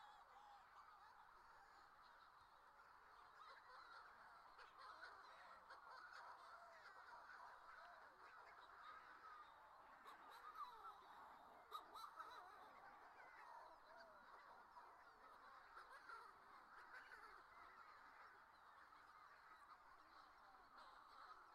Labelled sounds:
Manx Shearwater (Puffinus puffinus)